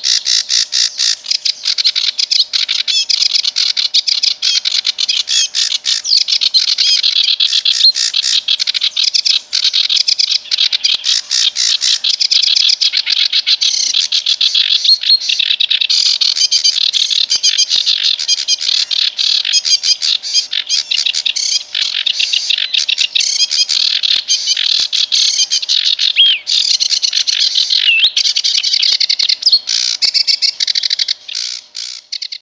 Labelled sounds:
Sedge Warbler (Acrocephalus schoenobaenus)
- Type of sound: song